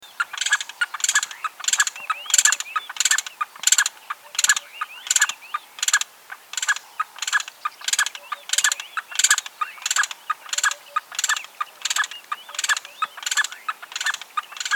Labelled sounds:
Usambiro Barbet (Trachyphonus usambiro)
- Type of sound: song
- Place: Ndutu Safari Lodge, Ngorongoro, Arusha Region, Tanzania
- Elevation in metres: 1600
- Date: 2017-11-05 07:49
- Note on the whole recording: "Usambiro Barbet"